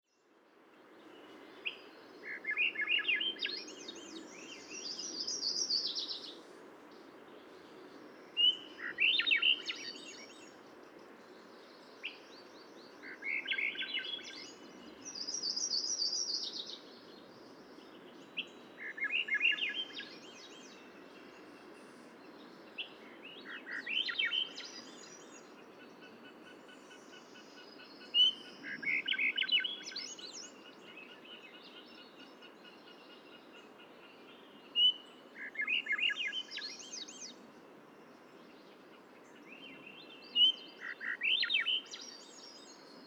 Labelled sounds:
Swainson's Thrush (Catharus ustulatus)
- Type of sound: song
- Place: Eagle River Nature Center, Anchorage, Alaska, United States
- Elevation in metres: 150
- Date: 2017-06-19 07:16